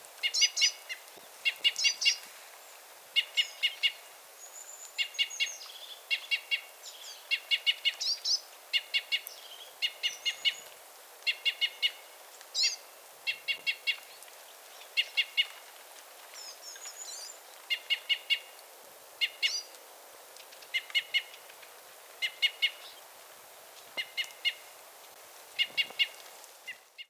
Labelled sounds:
Red Crossbill (Loxia curvirostra)
- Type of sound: alarm call, call
- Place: Grünenbergpass, Bern, Switzerland
- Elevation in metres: 1600
- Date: 2021-03-22 11:00